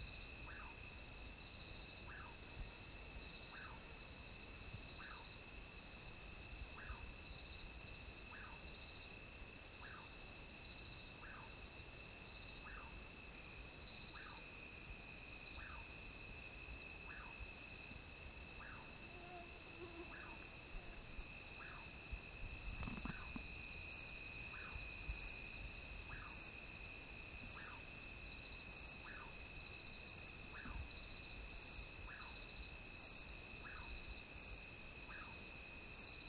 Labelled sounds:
Yucatan Poorwill (Nyctiphrynus yucatanicus)
- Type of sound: call